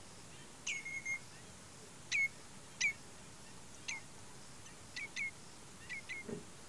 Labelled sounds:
Common Redshank (Tringa totanus)
- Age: adult
- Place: Montsià (near Els Muntells), Tarragona, Catalunya, Spain
- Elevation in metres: 0
- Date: 2022-05-20 07:30